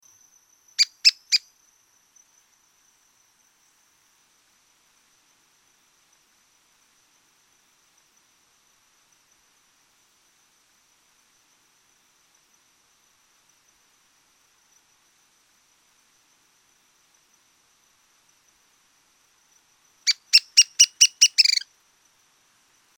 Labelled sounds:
Plumbeous-crowned Tyrannulet (Phyllomyias plumbeiceps)
- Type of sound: song
- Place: Wildsumaco, 5km NW Guagua Sumaco, Napo, Ecuador
- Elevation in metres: 1450
- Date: 2011-01-26 15:20